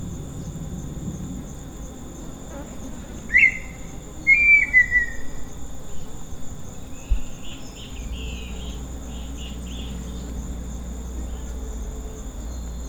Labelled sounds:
Red-winged Tinamou (Rhynchotus rufescens)
- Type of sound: song
- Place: San Lorenzo de Pampa, Beni, BO, Bolivia
- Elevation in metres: 150
- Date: 2005-11-12 15:00
- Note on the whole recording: track T397. Habitat: Cerrado grassland. Weather: Overcast. Perch height: 20m. Id-ed by: Voice; not seen. Sex of main vocalizer: ?. Number vocalizing: 1